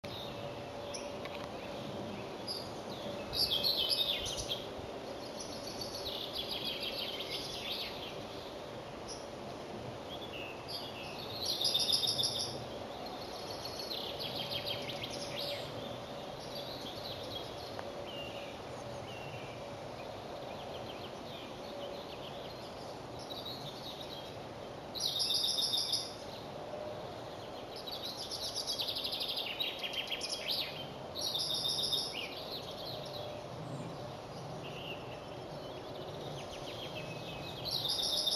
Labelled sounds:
Common Whitethroat (Curruca communis)
- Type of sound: song
- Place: Braunschweig, Niedersachsen, Germany
- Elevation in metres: 70
- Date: 2018-06-11 10:00
- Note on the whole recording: Unusal song, switches between normal song and song that sounds like Lesser Whitethroat. The fourth sequence contains a chaffinch-like element at the end